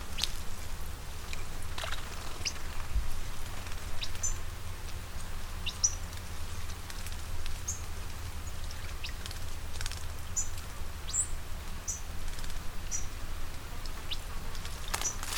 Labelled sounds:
White-crowned Sparrow (Zonotrichia leucophrys)
- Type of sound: call